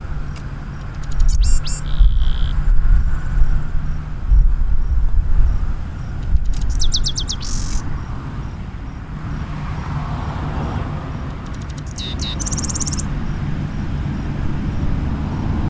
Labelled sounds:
Grass Wren (Cistothorus platensis)
- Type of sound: song
- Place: Cartago, Tejar Del Guarco, Costa Rica
- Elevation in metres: 1400
- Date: 2017-09-01 08:30
- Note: one bird known to live at location. Played once to induce him to sing